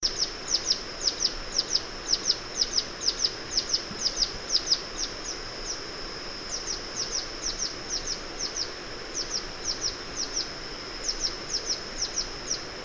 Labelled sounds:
Black-faced Rufous Warbler (Bathmocercus rufus)
- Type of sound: call
- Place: Bwindi NP, Uganda
- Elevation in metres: 2100
- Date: 2020-03-05 13:00